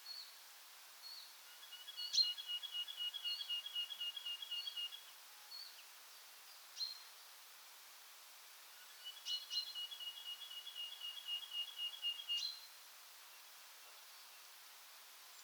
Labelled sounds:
Krüper's Nuthatch (Sitta krueperi)
- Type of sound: song